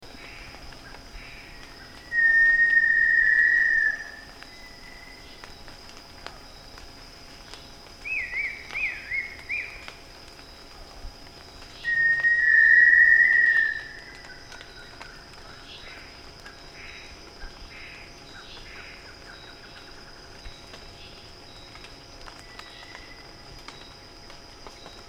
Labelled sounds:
Little Tinamou (Crypturellus soui)
- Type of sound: song
- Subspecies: albigularis
- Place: Parauapebas, Pará, Brazil
- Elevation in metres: 700
- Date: 2019-04-25 07:00